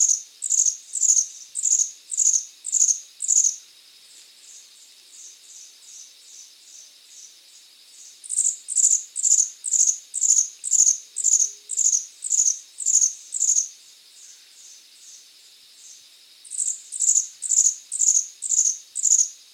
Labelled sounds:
Glittering-throated Emerald (Chionomesa fimbriata)
- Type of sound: dawn song